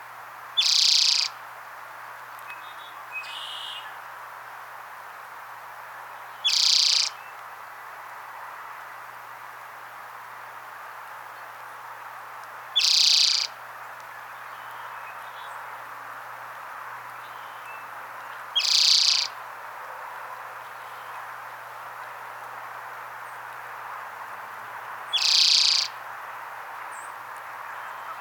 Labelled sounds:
Spotted Towhee (Pipilo maculatus)
- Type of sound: call